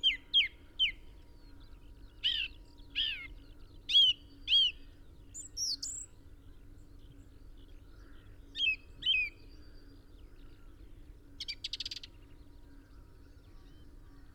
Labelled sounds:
Song Thrush (Turdus philomelos)
- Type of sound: song